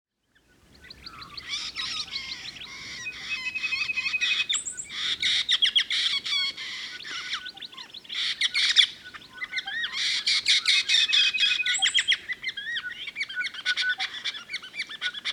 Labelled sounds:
Chestnut-crowned Babbler (Pomatostomus ruficeps)
- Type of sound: call
- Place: Paroo Darling National Park, New South Wales, Australia
- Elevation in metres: 120
- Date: 2021-10-03 08:00